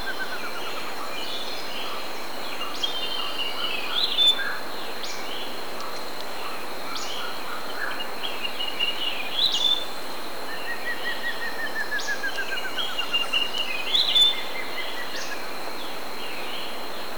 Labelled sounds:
Plain Antvireo (Dysithamnus mentalis)
- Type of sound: song